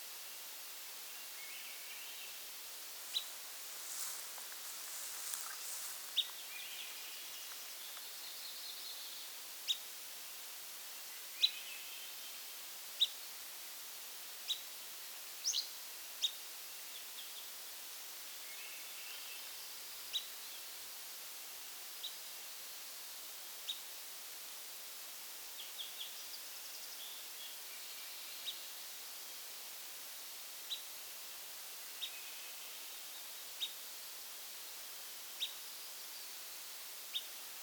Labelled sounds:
Hammond's Flycatcher (Empidonax hammondii)
- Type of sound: call, song
- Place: Bear Springs, Wasco County, Oregon, United States
- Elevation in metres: 950
- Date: 2020-06-11 13:14